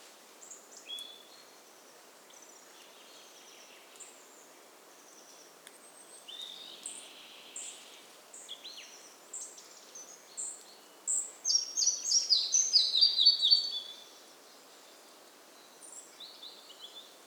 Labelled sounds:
Red-breasted Flycatcher (Ficedula parva)
- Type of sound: song